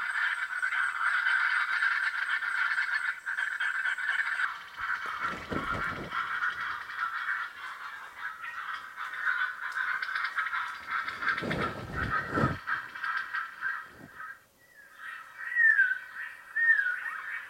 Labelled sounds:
Capuchin Babbler (Turdoides atripennis)
- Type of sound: call